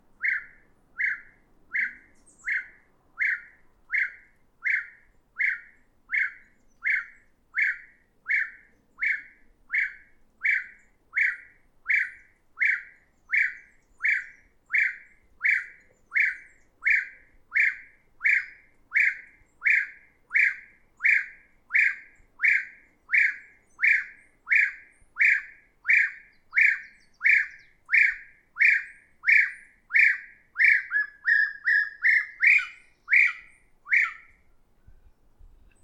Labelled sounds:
Tawny-breasted Tinamou (Nothocercus julius)
- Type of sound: song
- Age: adult
- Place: Bosque Protegido Huashapamba, Loja, Ecuador
- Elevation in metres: 2900
- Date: 2021-08-13 08:00
- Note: I approached the adult bird that was singing from a fixed spot in the understory of dense bamboo-dominated forest